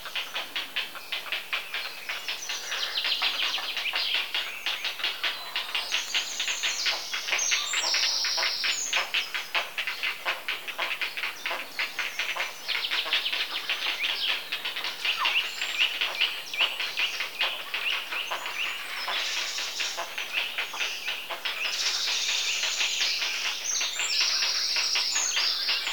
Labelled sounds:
Grey Heron (Ardea cinerea)